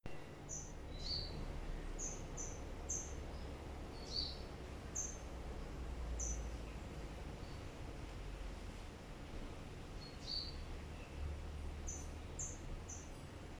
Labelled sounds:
Brown-throated Sunbird (Anthreptes malacensis)
- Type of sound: call, flight call, song
- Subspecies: malacensis
- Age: adult
- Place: Stapok area of Batu Kawa, Bahagian Kuching, Sarawak, Malaysia
- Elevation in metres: 10
- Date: 2021-02-21 11:31
- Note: Visually observed a sunbird in a tree, but was unable to make out the exact species due to having the appearance of a female. ID 75% sure